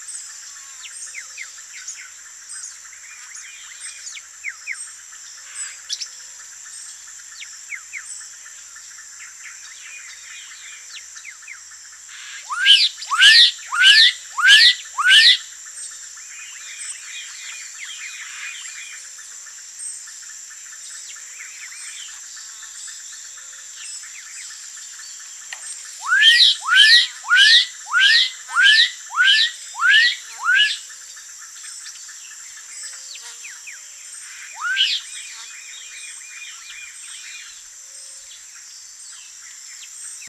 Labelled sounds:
Black-capped Donacobius (Donacobius atricapilla)
- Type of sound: song